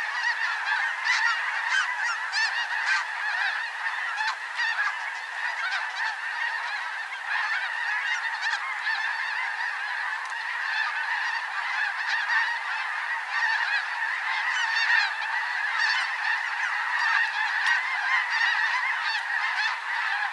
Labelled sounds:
Snow Goose (Anser caerulescens)
- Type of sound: call